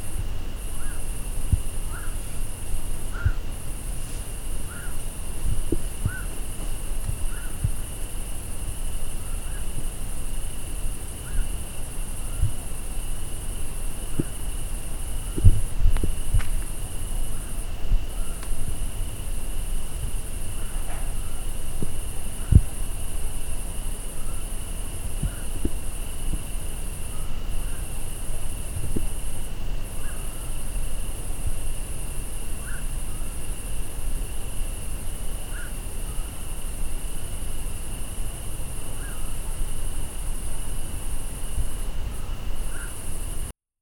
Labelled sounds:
Black-crowned Night Heron (Nycticorax nycticorax)
- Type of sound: nocturnal flight call